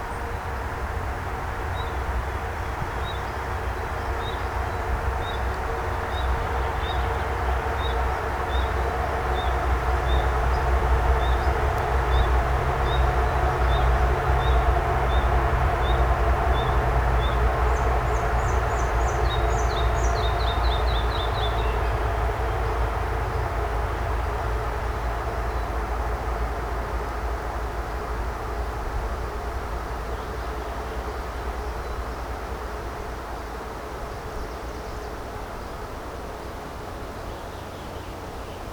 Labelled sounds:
Red-breasted Flycatcher (Ficedula parva)
- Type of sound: song